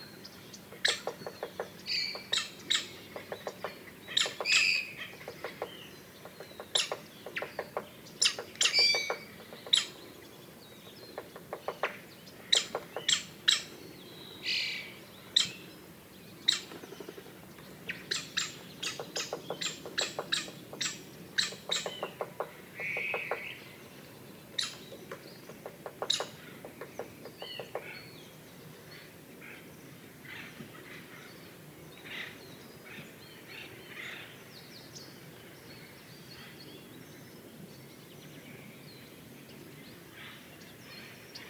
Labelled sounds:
Lewis's Woodpecker (Melanerpes lewis)
- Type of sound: call